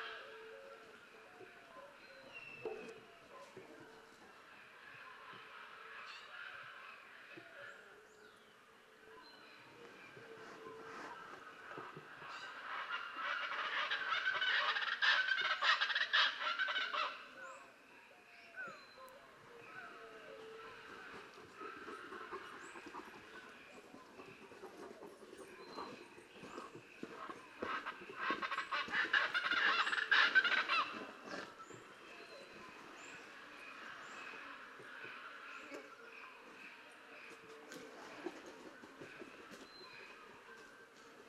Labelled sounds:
Rufous-bellied Chachalaca (Ortalis wagleri)